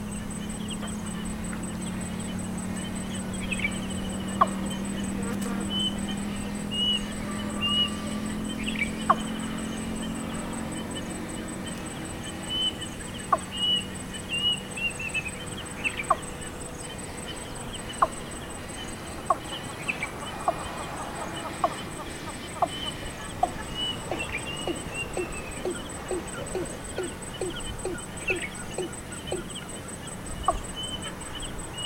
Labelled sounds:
Watercock (Gallicrex cinerea)
- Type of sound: call